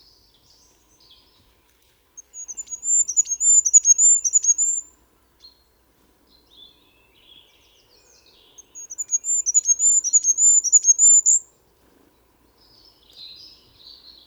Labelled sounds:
Goldcrest (Regulus regulus)
- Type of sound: song